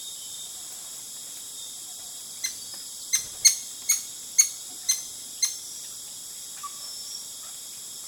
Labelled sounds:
Maroon Woodpecker (Blythipicus rubiginosus)
- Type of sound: call
- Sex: male
- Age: adult
- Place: Mt. Trusmadi Forest Reserve, Malaysia
- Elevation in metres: 1300
- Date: 2022-09-02 10:30